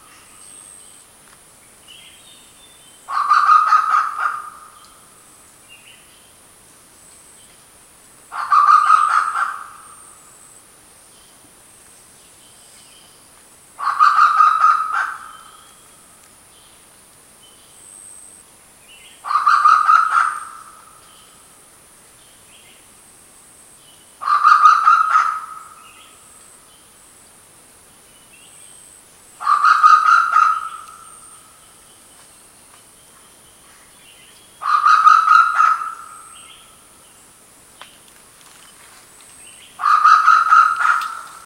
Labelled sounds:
Grey Peacock-Pheasant (Polyplectron bicalcaratum)
- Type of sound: call